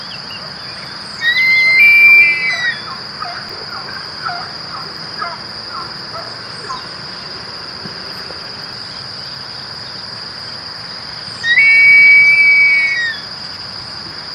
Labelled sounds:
Great Black Hawk (Buteogallus urubitinga)
- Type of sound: song
- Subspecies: urubitinga
- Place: Setor Samambaia, mata seca, perto da UFG-Agronomia, Goiânia-Goiás, Brazil
- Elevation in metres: 750
- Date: 2019-04-30 7:06